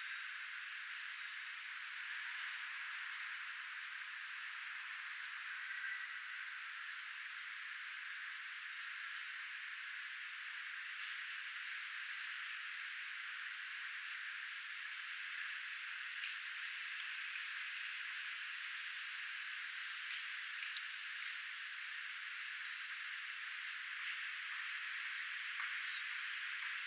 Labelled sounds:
Eurasian Blue Tit (Cyanistes caeruleus)
- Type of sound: song